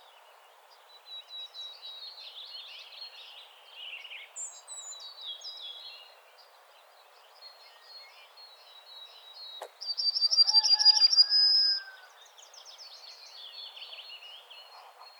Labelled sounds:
Yellowhammer (Emberiza citrinella)
- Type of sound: song